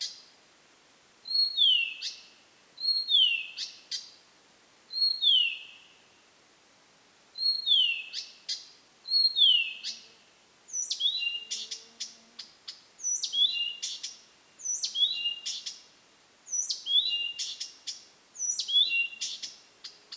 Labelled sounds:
Blyth's Reed Warbler (Acrocephalus dumetorum)
- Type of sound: song